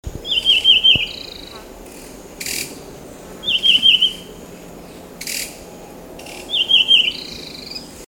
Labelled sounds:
Ashy-headed Greenlet (Hylophilus pectoralis)
- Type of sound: song
- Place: Waterland, Suriname
- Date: 2004-11-14